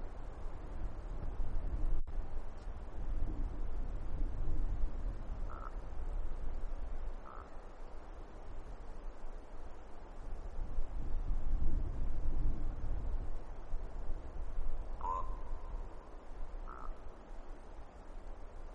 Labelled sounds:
Northern Raven (Corvus corax)
- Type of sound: call